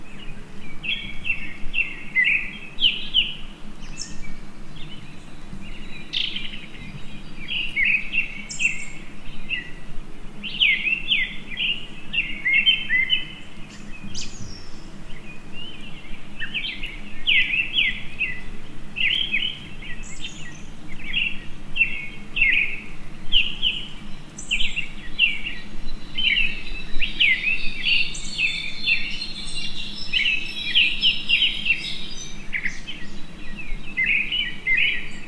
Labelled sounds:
Black Thrush (Turdus infuscatus)
- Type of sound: song
- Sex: male
- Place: Micoxtla, Xico, Veracruz, Mexico
- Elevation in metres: 2000
- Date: 2021-03-25 17:00